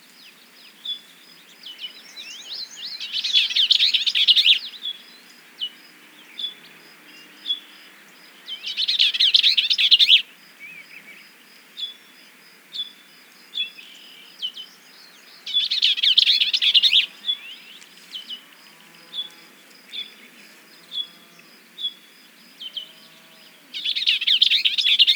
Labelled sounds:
Bell's Vireo (Vireo bellii)
- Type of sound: song